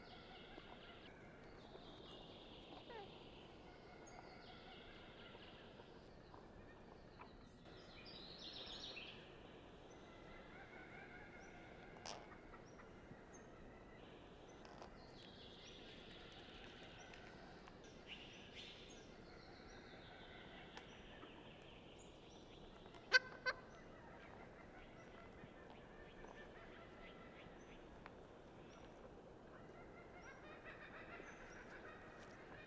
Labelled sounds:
Maroon-fronted Parrot (Rhynchopsitta terrisi)
- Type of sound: call